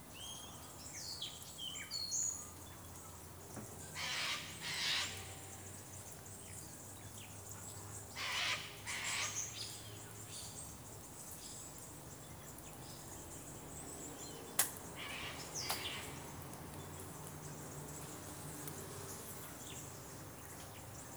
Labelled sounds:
Brown Thornbill (Acanthiza pusilla)